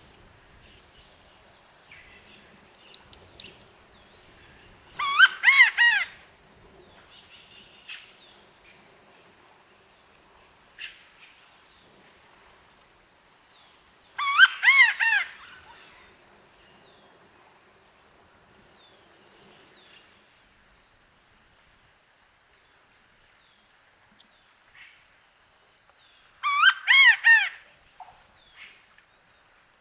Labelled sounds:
Scaly-breasted Woodpecker (Celeus grammicus)
- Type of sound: call